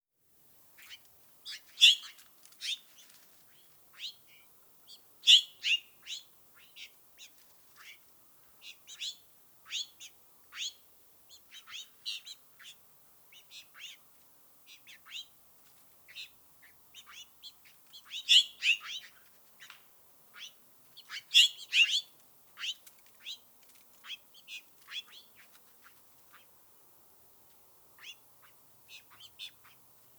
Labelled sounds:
Mexican Jay (Aphelocoma wollweberi)
- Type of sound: call
- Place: Hunter Canyon, Cochise County, Arizona, United States
- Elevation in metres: 1600
- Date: 2022-05-06 05:31
- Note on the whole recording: about five moving through & interacting high in trees